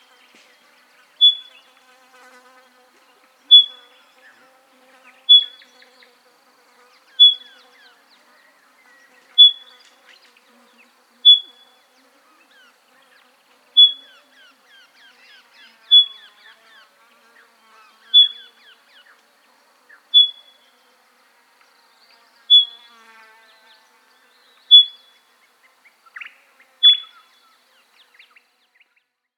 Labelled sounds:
Spotted Pardalote (Pardalotus punctatus)
- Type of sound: song